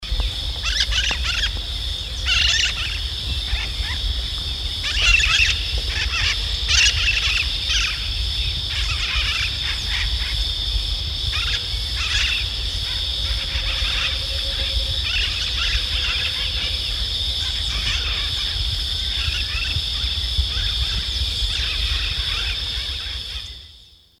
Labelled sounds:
White-eyed Parakeet (Psittacara leucophthalmus)
- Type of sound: flight call
- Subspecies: callogenys
- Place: Zamora-Chinchipe: SE Zumba: turnoff to Chito on La Chonta - El Chorro road, Ecuador
- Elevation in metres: 1150
- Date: 2003-02-09 7:00